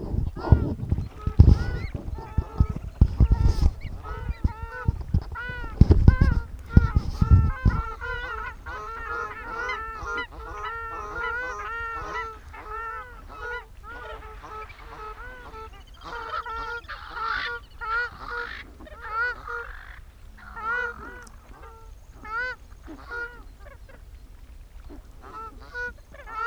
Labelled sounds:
South African Shelduck (Tadorna cana)
- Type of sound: call